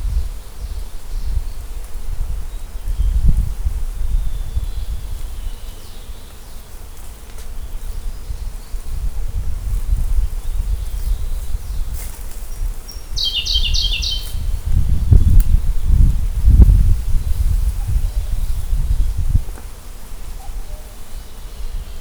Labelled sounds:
Siberian Blue Robin (Larvivora cyane)
- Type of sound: song